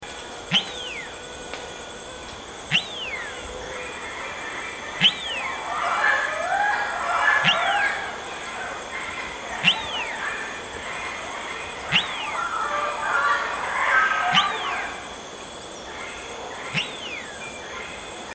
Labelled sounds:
Red-billed Curassow (Crax blumenbachii)
- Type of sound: call
- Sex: male
- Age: adult
- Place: Fazenda Cupido e Refúgio, Linhares, Linhares, Espírito Santo, Brazil
- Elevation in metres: 20
- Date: 2020-11-29 07:00